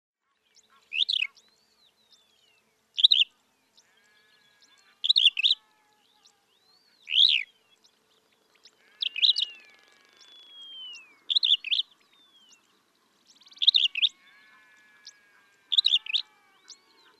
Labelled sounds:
Cape Clapper Lark (Mirafra apiata)
- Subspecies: marjoriae